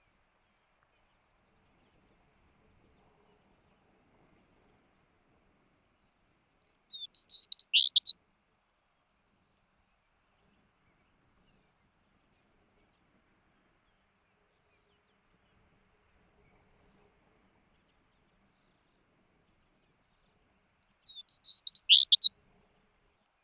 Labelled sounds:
Smith's Longspur (Calcarius pictus)
- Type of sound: song